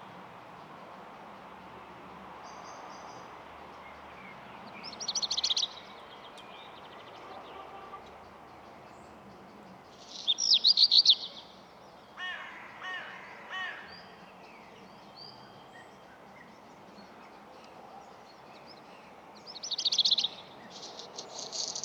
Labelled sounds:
Black Redstart (Phoenicurus ochruros)
- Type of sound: song